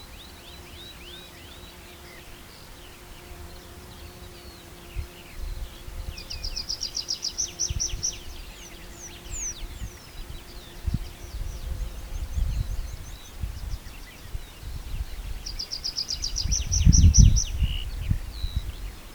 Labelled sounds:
Tree Pipit (Anthus trivialis)
- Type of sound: song